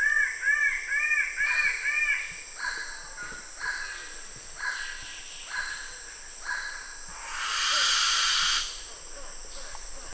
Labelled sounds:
Tan-capped Catbird (Ailuroedus geislerorum)
- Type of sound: song